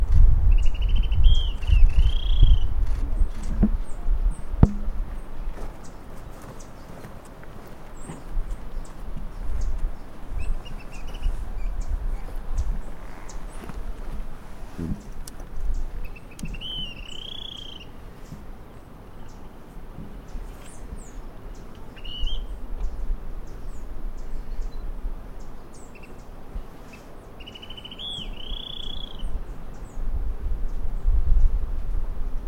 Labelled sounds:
Sad Flycatcher (Myiarchus barbirostris)
- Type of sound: call, song
- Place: Starlight Chalet, Silver Hill Gap Road, St. Andrew Parish, Jamaica
- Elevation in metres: 1000
- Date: 2023-01-25 10:14